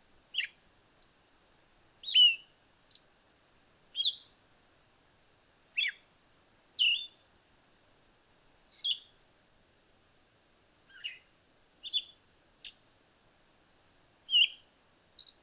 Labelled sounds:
Scaly Thrush (Zoothera dauma)
- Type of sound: song